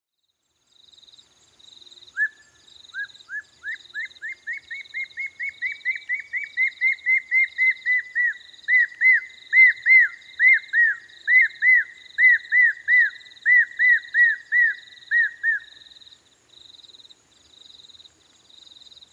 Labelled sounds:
Spotted Thick-knee (Burhinus capensis)
- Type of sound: song
- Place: Northern Tuli Game Reserve, Botswana
- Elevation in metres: 550
- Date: 2023-09-07 19:30